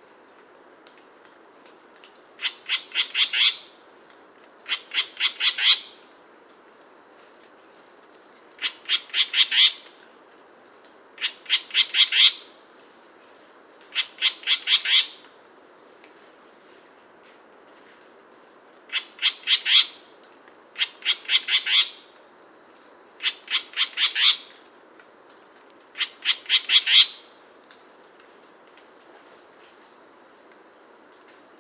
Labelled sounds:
Southern Shrikebill (Clytorhynchus pachycephaloides)
- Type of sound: alarm call